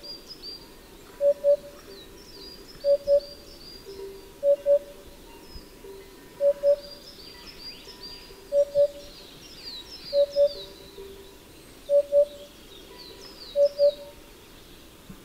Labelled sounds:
Eurasian Hoopoe (Upupa epops)
- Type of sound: song